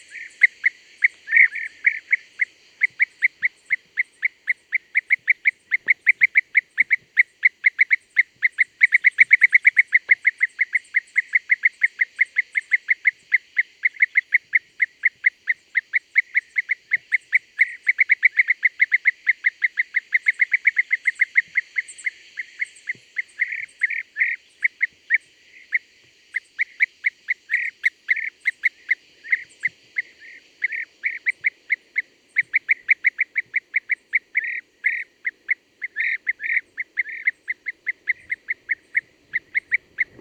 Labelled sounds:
European Bee-eater (Merops apiaster)
- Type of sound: call